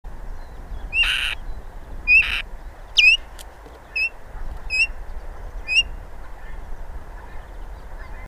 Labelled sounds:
Black-winged Kite (Elanus caeruleus)
- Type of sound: call, flight call
- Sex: female, male
- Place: espartinas, sevilla, andalucía, Spain
- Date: 2017-01-13